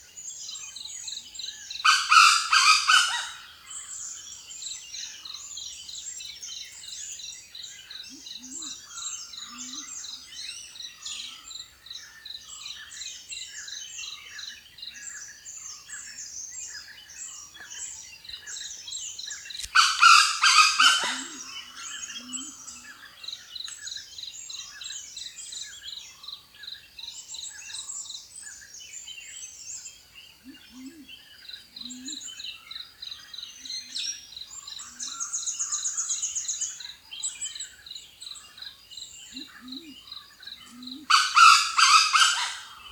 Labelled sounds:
Grey Junglefowl (Gallus sonneratii)
- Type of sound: call
- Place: Kakkadampoyil, Malappuram, Kerala, India
- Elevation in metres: 650
- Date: 2016-01-10 06:38